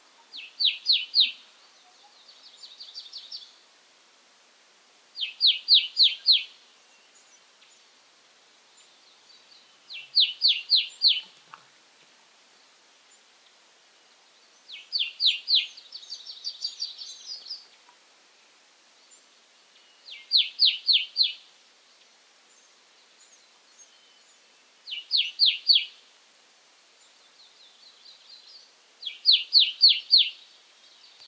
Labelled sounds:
Olive Warbler (Peucedramus taeniatus)
- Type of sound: call
- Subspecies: arizonae
- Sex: male
- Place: Rose Canyon Campground, Mount Lemmon, Pima, Arizona, United States
- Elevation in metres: 2100
- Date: 2015-06-07 08:30